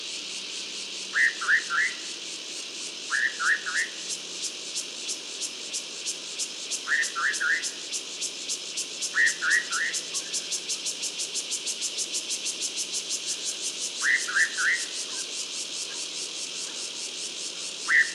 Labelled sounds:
Taiwan Scimitar Babbler (Pomatorhinus musicus)
- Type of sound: call
- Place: Nanheng, Taiwan
- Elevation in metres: 1900
- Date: 2020-06-16 09:00